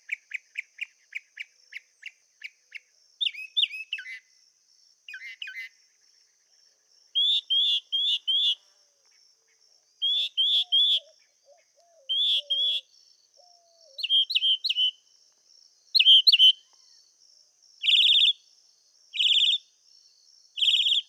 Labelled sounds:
Northern Mockingbird (Mimus polyglottos)